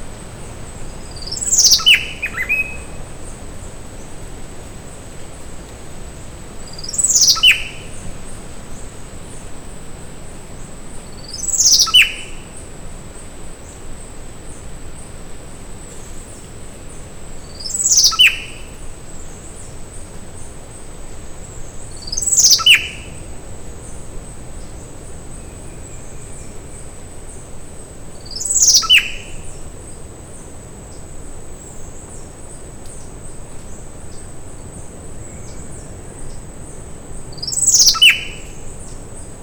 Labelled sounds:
Bay Wren (Cantorchilus nigricapillus)